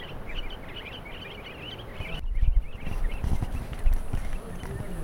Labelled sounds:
Slender-billed Starling (Onychognathus tenuirostris)
- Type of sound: call, song
- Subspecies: theresae
- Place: Rwenzori Mountains, Western Region, Uganda
- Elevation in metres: 2600
- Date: 2023-06-29 16:00